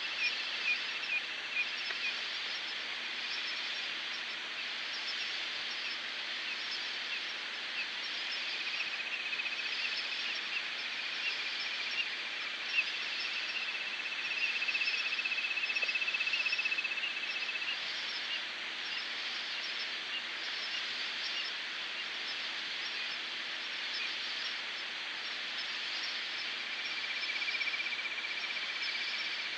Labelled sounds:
Spotted Nothura (Nothura maculosa)